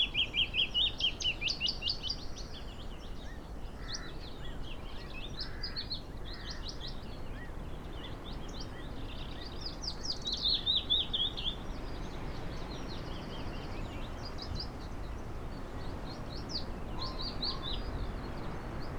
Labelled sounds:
Willow Warbler (Phylloscopus trochilus)
- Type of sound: song